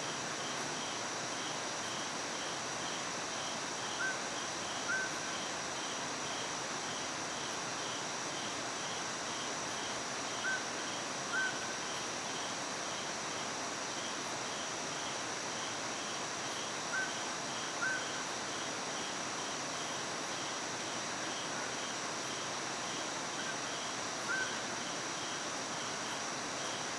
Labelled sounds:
Mountain Scops Owl (Otus spilocephalus)
- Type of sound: song